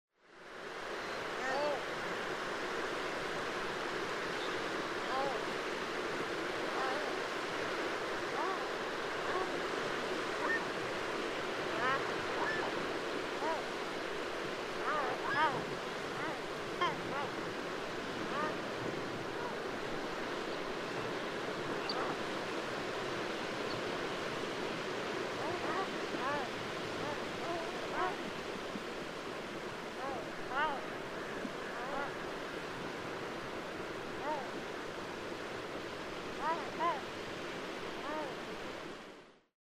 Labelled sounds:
Pallas's Gull (Ichthyaetus ichthyaetus)
- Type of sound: call
- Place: Suwadi Al Batha, Al Batinah North Governorate, Oman
- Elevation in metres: 0
- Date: 2023-01-31 11:00